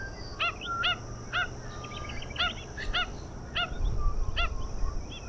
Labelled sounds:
Pied Stilt (Himantopus leucocephalus)
- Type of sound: call
- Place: Oxley Creek Common (near Rocklea), Brisbane City, Queensland, Australia
- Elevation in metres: 10
- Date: 2023-10-28 06:30